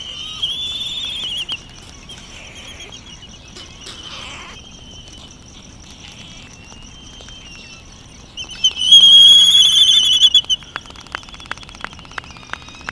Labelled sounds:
Laysan Albatross (Phoebastria immutabilis)